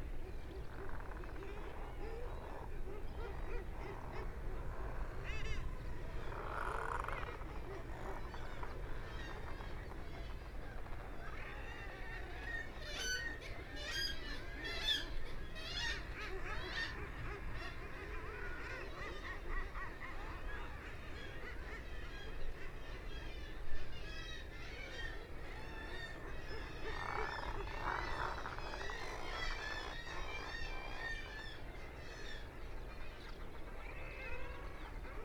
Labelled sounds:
Razorbill (Alca torda)